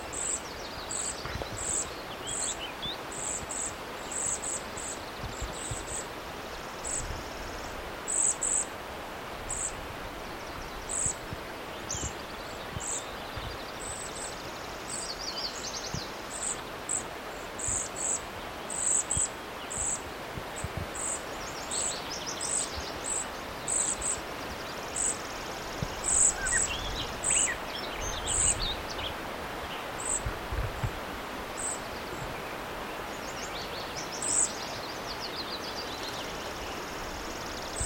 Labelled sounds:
Cedar Waxwing (Bombycilla cedrorum)
- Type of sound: call, flight call, song
- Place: Idaho (near Firth), Bingham County, Idaho, United States
- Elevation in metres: 1600
- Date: 2017-06-17 08:26
- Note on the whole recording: Recording not modified. Riparian habitat, chokecherry, dogwood, douglas fir, cottonwood, juniper. Pair present, flight call at the end of recording